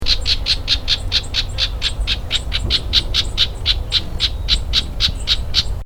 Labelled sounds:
House Wren (Troglodytes aedon)
- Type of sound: alarm call
- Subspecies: aedon
- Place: Mx, Oaxaca Monte Albán, Mexico
- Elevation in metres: 1750
- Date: 2010-10-29